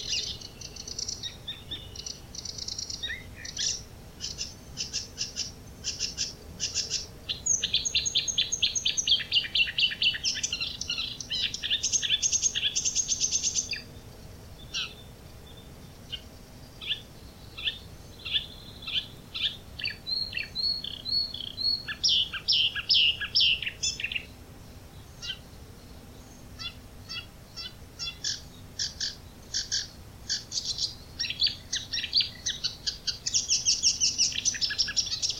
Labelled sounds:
Marsh Warbler (Acrocephalus palustris)
- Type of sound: song